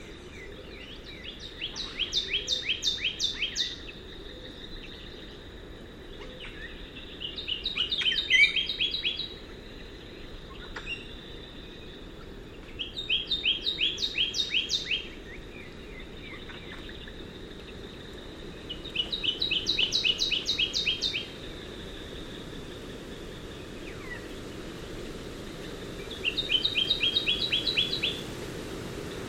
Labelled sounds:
Red-tailed Newtonia (Newtonia fanovanae)
- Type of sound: song
- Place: Andohahela National Park, Manangotsy area, Madagascar
- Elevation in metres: 340
- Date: 2017-11-22 07:00